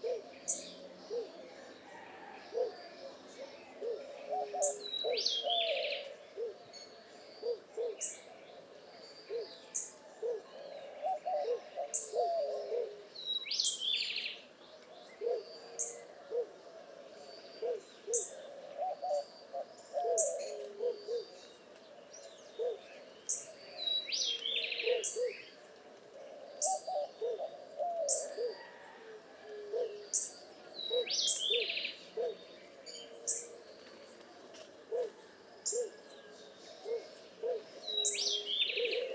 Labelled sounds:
Russet-crowned Motmot (Momotus mexicanus)